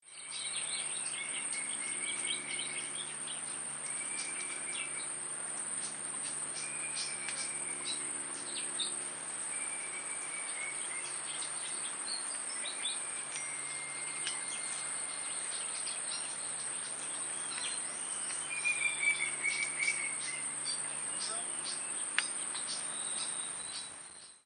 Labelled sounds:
Malaysian Pied Fantail (Rhipidura javanica)
- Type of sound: song
- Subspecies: longicauda
- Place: Gò Công Đông, Tiền Giang, Vietnam
- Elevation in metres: 0
- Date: 2019-09-06 10:00